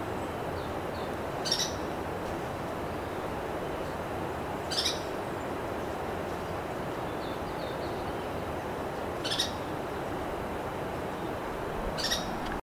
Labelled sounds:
Striped Treehunter (Thripadectes holostictus)
- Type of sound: song